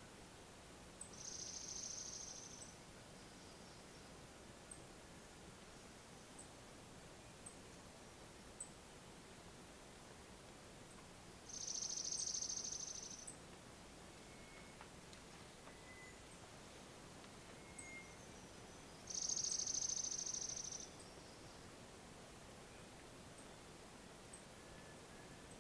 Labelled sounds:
White-sided Flowerpiercer (Diglossa albilatera)
- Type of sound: song